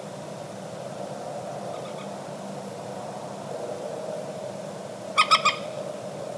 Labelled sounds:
Common Moorhen (Gallinula chloropus)
- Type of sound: nocturnal flight call
- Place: Home, Highland Council, Scotland, United Kingdom
- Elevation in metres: 70
- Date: 2020-05-07 00:00